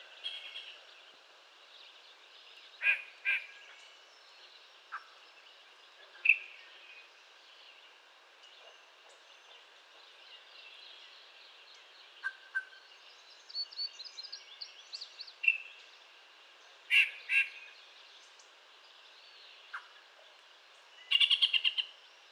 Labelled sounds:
Yellow-breasted Chat (Icteria virens)
- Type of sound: song
- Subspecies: virens
- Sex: male
- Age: adult
- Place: McCormack Lake, Mark Twain NF, MO, United States
- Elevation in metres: 180
- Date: 2023-05-23 05:51
- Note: not seen; shut up fairly quickly